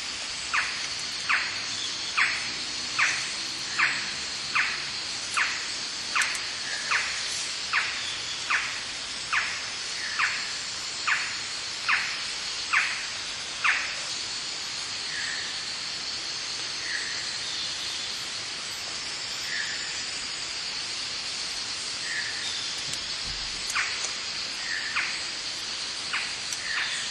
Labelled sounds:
Barred Forest Falcon (Micrastur ruficollis)
- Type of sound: call